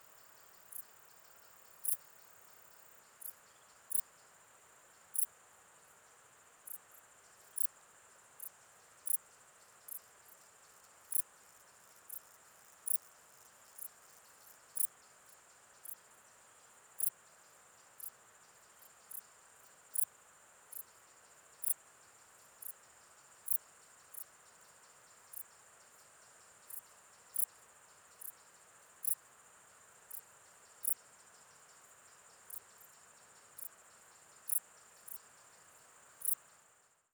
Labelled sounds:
Dark Bush-cricket (Pholidoptera griseoaptera)
- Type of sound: calling song